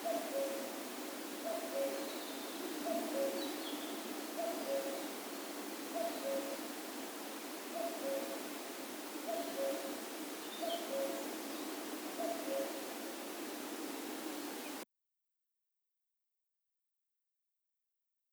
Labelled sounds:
Common Cuckoo (Cuculus canorus)
- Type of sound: song